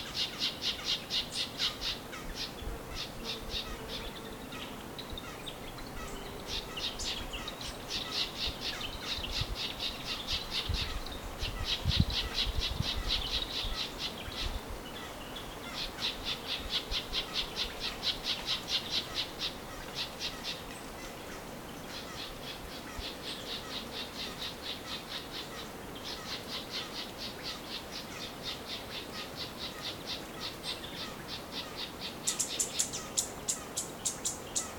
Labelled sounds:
Blue-headed Vireo (Vireo solitarius)
- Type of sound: alarm call